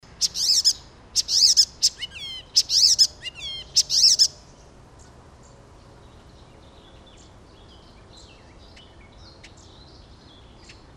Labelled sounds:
Icterine Warbler (Hippolais icterina)
- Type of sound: song
- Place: Helsinki, Helsinki, Uusimaa, Finland
- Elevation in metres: 10
- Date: 2014-07-02 08:30